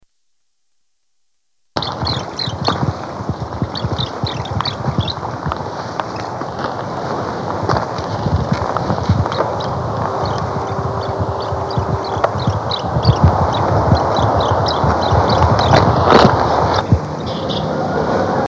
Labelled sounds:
Pale-tailed Canastero (Asthenes huancavelicae)
- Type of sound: call
- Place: Pueblo Libre, Yungay, Ancash, Peru
- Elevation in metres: 2210
- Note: Undescribed form from Ancash - calls between two individuals foraging at ground level amongst cacti